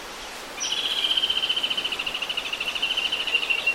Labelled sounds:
Cinnamon-banded Kingfisher (Todiramphus australasia)
- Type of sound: call
- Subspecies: dammerianus
- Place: Damar Island, Southwest Maluku, Indonesia
- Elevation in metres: 320
- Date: 2014-10-16 08:00